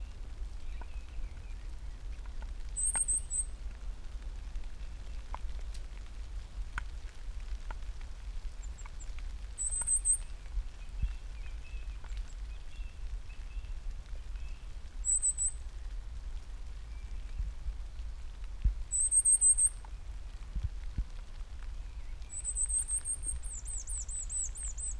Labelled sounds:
Common Firecrest (Regulus ignicapilla)
- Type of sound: song
- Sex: male
- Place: Arrondissement de Saint-Girons (near Moulis), Ariège, Occitanie, France
- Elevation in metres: 550
- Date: 2021-03-21 09:30
- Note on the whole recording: Recorded with a Sennheiser ME66 connected to a ZOOM H4n